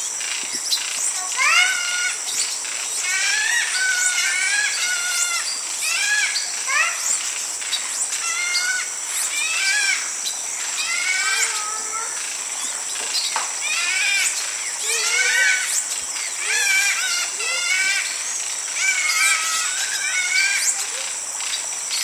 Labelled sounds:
Guianan Toucanet (Selenidera piperivora)
- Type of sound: song